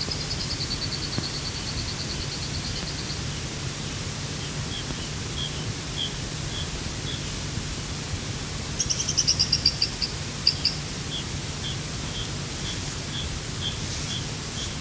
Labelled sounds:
Vilcabamba Tapaculo (Scytalopus urubambae)